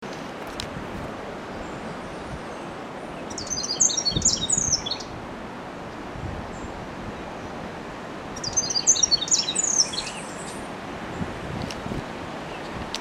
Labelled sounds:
Rufous-browed Wren (Troglodytes rufociliatus)
- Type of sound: song
- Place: Montaña de Izopo, Francisco Morazán, Honduras
- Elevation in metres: 1600
- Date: 2017-04-14 07:30